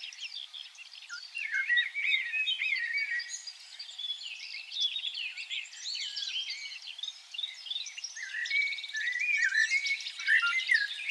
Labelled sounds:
Common Blackbird (Turdus merula)
- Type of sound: song